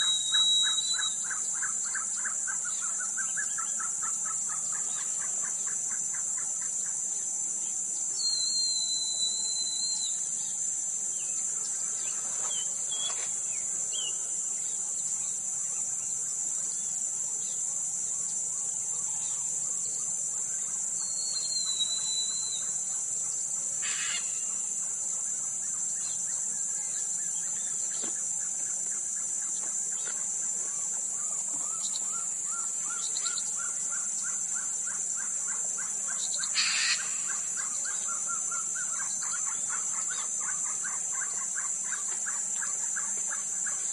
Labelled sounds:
Great Black Hawk (Buteogallus urubitinga)